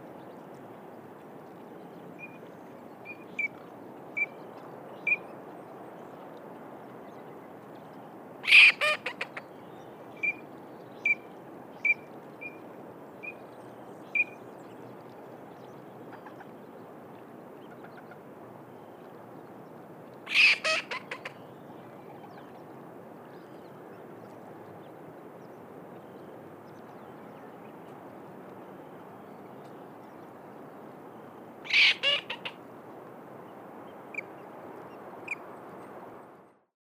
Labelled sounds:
Green-winged Teal (Anas carolinensis)
- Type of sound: call